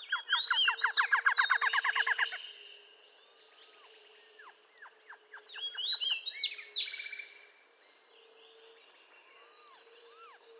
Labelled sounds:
Citreoline Trogon (Trogon citreolus)
- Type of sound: song